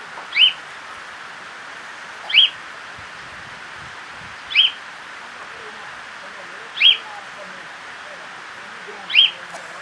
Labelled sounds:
Lesser Elaenia (Elaenia chiriquensis)
- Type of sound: call
- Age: adult
- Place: Pirenópolis, Goiás, Sítio lavrinhas, Brazil
- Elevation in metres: 1100
- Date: 2021-12-27 11:20